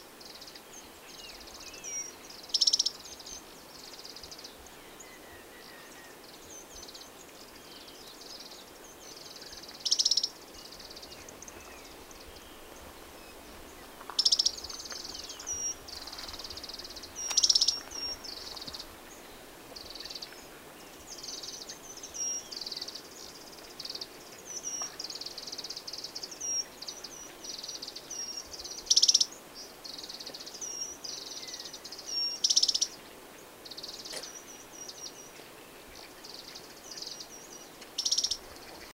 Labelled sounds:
Rufous-breasted Accentor (Prunella strophiata)
- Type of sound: call